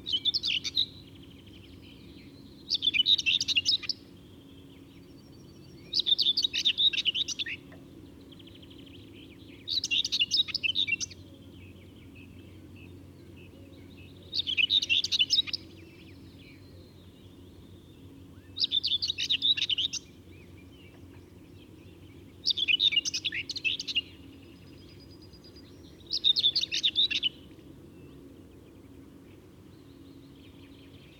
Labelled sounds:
Common Whitethroat (Curruca communis)
- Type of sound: song